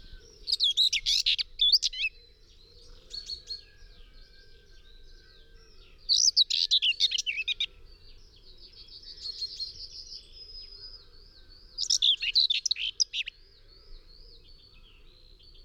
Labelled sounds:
Common Whitethroat (Curruca communis)
- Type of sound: song